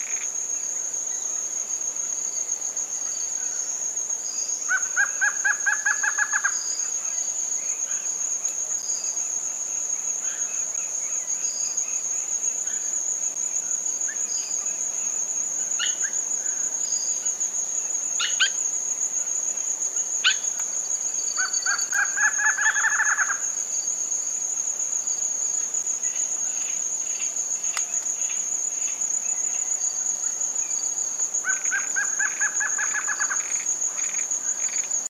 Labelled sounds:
Sooretama Slaty Antshrike (Thamnophilus ambiguus)
- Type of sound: song